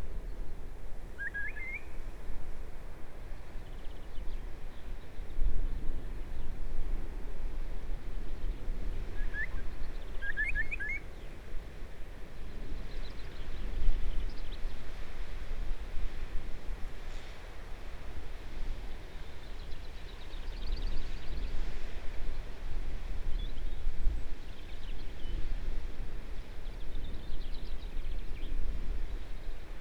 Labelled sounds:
Eurasian Curlew (Numenius arquata)